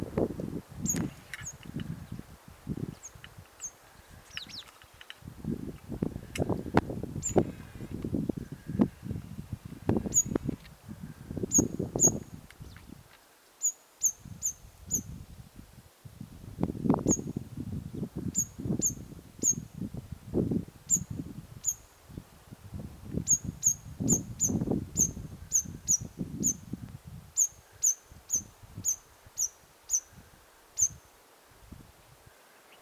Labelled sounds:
Arabian Babbler (Argya squamiceps)
- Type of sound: call
- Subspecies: yemensis
- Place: Abha, Aseer Province, Saudi Arabia
- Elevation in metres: 2600
- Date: 2020-01-11 09:30